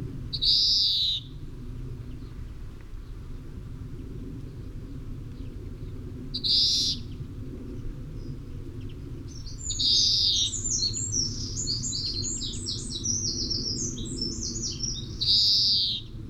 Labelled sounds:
European Greenfinch (Chloris chloris)
- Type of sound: call